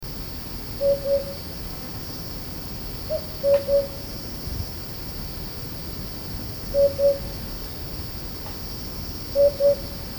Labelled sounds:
Sunda Cuckoo (Cuculus lepidus)
- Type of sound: song
- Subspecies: lepidus
- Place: Gunung Gede National Park, Java, Indonesia
- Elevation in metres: 1500
- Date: 1990-08-30